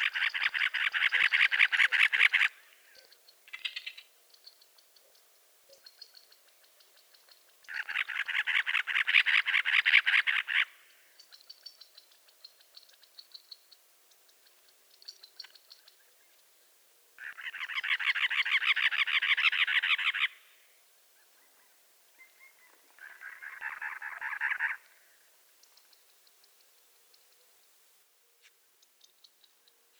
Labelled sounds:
Cactus Wren (Campylorhynchus brunneicapillus)